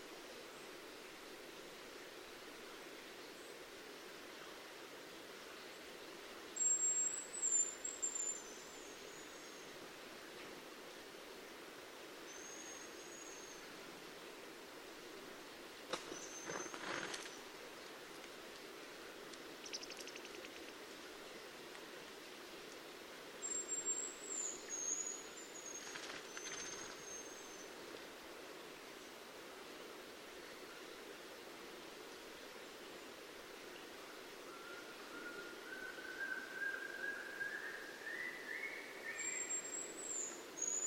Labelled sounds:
Hazel Grouse (Tetrastes bonasia)